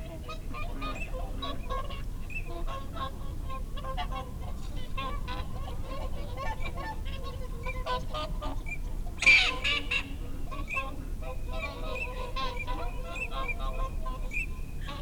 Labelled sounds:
Whooper Swan (Cygnus cygnus)